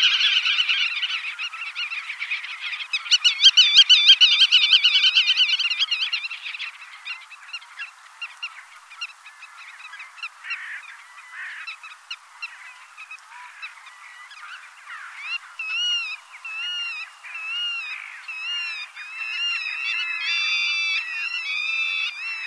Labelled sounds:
Black-tailed Godwit (Limosa limosa)
- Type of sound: flight call